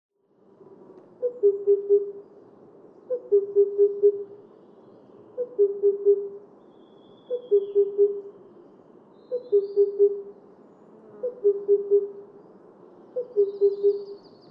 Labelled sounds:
Himalayan Cuckoo (Cuculus saturatus)
- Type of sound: song
- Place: NW of Pangot, Uttarakhand, India
- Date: 2019-04-13 07:00